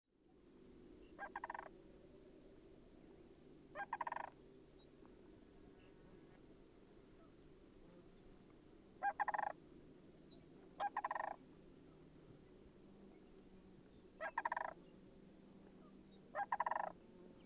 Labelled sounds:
Sandhill Crane (Antigone canadensis)
- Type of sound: alarm call
- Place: Coffee Dome, Kougarok Road, Nome Census Area, Alaska, United States
- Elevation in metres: 180
- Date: 2017-06-06 06:22